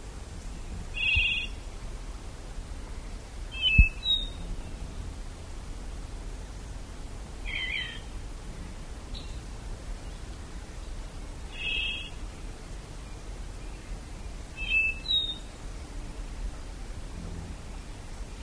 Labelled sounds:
Plumbeous Tyrant (Knipolegus cabanisi)
- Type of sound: song